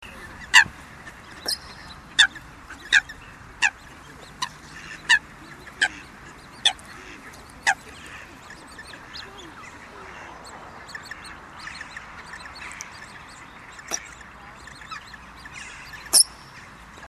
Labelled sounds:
Eurasian Coot (Fulica atra)
- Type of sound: call, song
- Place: Genneper Parken, Eindhoven, Noord-Brabant, Netherlands
- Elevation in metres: 20
- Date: 2018-06-16 09:18